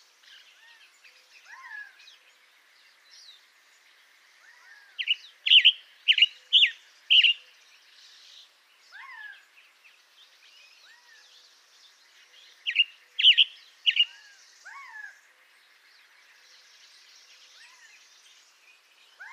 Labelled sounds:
Western Tanager (Piranga ludoviciana)
- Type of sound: song